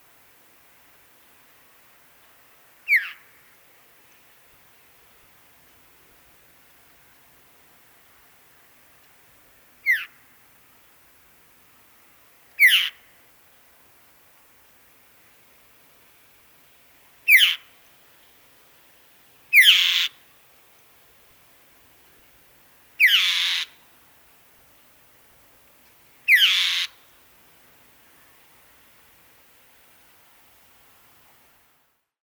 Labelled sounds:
Northern Mockingbird (Mimus polyglottos)
- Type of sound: call